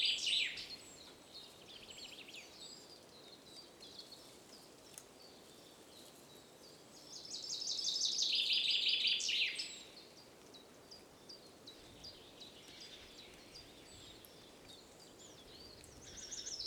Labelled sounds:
Common Chaffinch (Fringilla coelebs)
- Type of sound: song